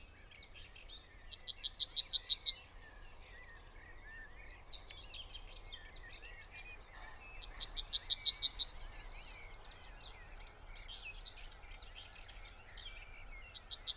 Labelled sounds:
Yellowhammer (Emberiza citrinella)
- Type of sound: song